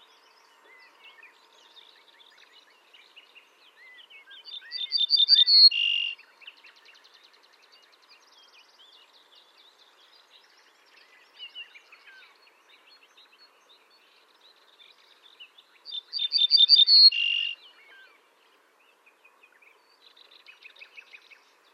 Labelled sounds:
Ortolan Bunting (Emberiza hortulana)
- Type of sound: song